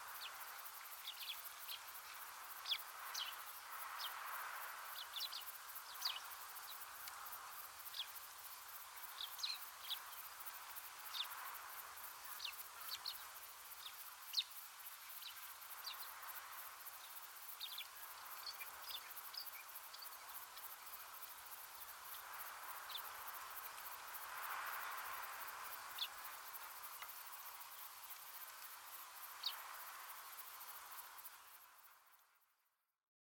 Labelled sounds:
Tawny Pipit (Anthus campestris)
- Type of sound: call